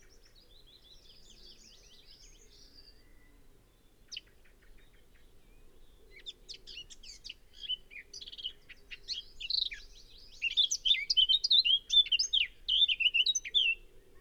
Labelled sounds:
Eurasian Blackcap (Sylvia atricapilla)
- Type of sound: song